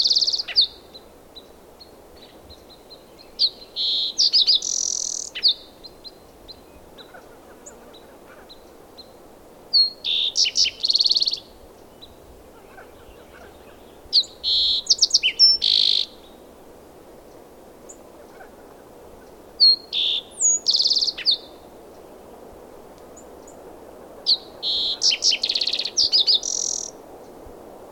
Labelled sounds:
Green-tailed Towhee (Pipilo chlorurus)
- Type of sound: song